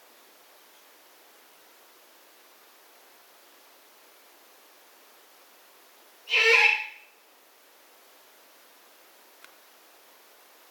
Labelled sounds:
Great Horned Owl (Bubo virginianus)
- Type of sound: begging call